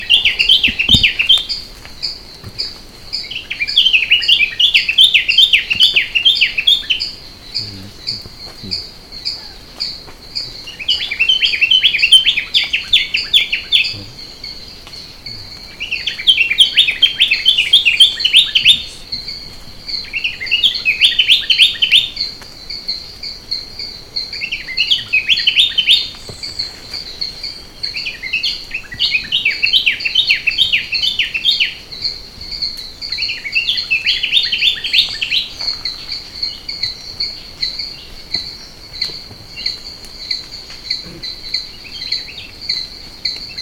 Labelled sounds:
Dark Newtonia (Newtonia amphichroa)
- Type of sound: song
- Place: Vohiparara trail, Ranomafana NP, Fianarantsoa Prov., Madagascar
- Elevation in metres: 1100
- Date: 2013-11-23 07:30
- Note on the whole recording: Understory species, inhabits shrubbery. Responded well to tape. Part II